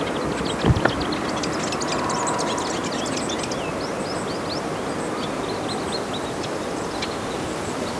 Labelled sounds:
Tacazze Sunbird (Nectarinia tacazze)
- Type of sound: call, song
- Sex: male
- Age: adult
- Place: ጉለሌ። (near Goro), North Shewa, Oromia, Ethiopia
- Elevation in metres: 2700
- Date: 2023-05-04 08:00